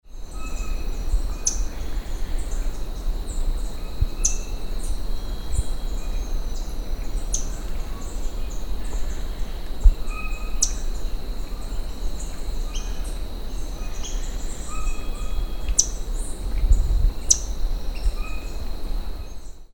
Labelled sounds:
Unadorned Flycatcher (Myiophobus inornatus)
- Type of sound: call
- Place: Capiri, Marcapata, Cusco, Peru
- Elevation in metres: 1900
- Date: 2008-06-03 15:50